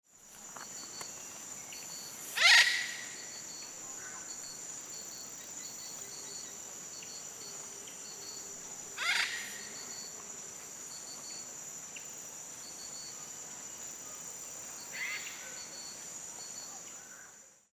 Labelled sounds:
Eclectus Parrot (Eclectus roratus)
- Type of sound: call
- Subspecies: polychloros
- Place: Paupe, Frieda River, East Sepik Province, Papua New Guinea
- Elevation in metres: 75
- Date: 2010-06-04 07:20
- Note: Male flight calls